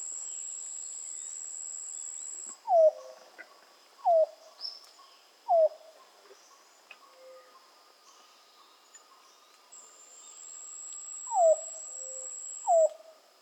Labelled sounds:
Amazonian Antpitta (Hylopezus berlepschi)
- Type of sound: song